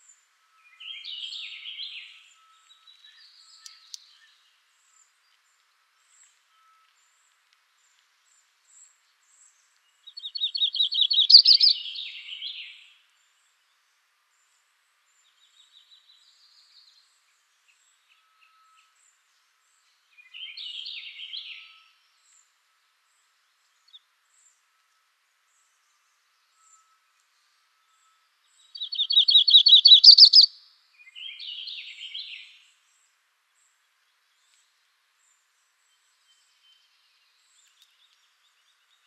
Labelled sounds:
Audubon's Warbler (Setophaga auduboni)